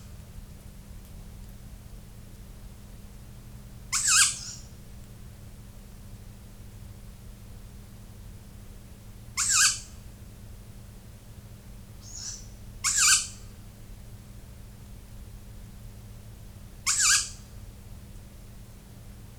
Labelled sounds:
Tawny Owl (Strix aluco)
- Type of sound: begging call